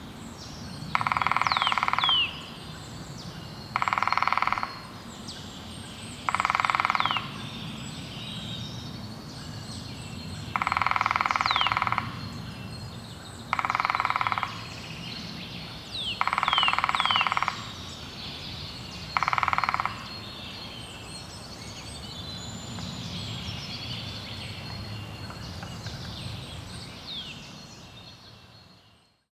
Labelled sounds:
Lesser Spotted Woodpecker (Dryobates minor)
- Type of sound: drumming